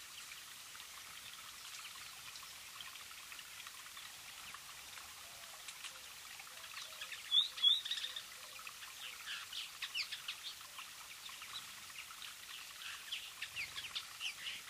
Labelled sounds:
Common Linnet (Linaria cannabina)